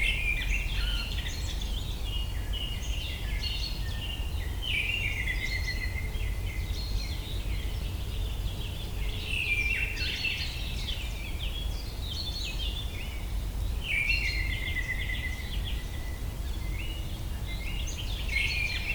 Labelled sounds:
Mistle Thrush (Turdus viscivorus)
- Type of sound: song